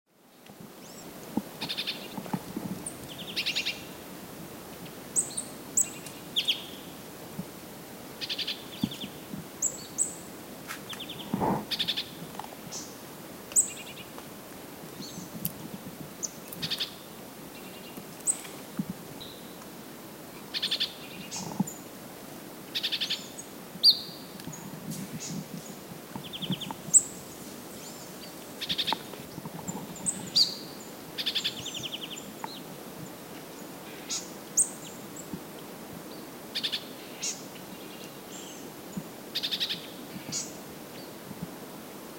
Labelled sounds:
Thick-billed Euphonia (Euphonia laniirostris)
- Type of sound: call, song
- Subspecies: hypoxantha
- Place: Reserva Natural La Ceiba (Zapotillo - Loja) Cabeza de Toro, Ecuador
- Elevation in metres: 460
- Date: 2014-09-03 07:00